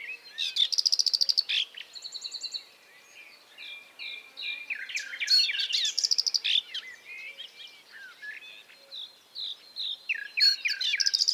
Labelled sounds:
Common Whitethroat (Curruca communis)